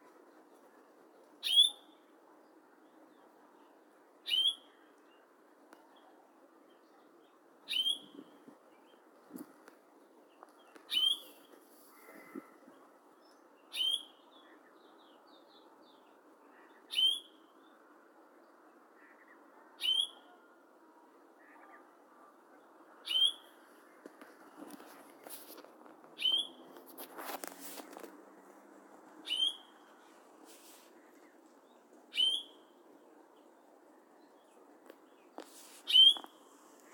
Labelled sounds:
Sombre Greenbul (Andropadus importunus)